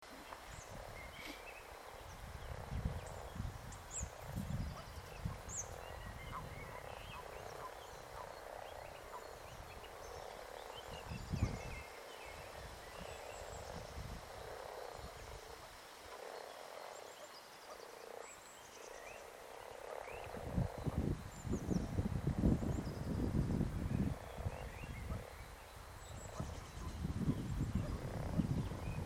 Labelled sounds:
Hawfinch (Coccothraustes coccothraustes)
- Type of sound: call
- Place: Olsztyn, Olsztyn County, Warmian-Masurian Voivodeship, Poland
- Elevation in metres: 128
- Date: 2024-03-28 12:00